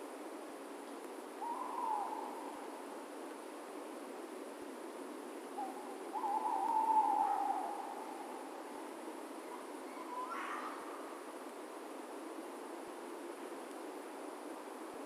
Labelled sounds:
Tawny Owl (Strix aluco)